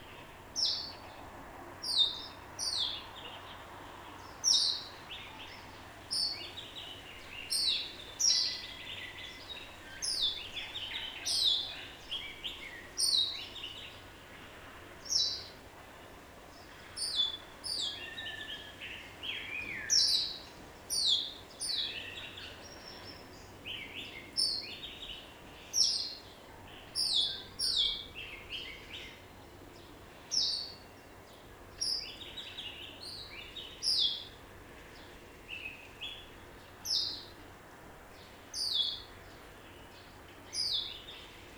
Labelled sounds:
Chestnut-flanked White-eye (Zosterops erythropleurus)
- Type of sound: call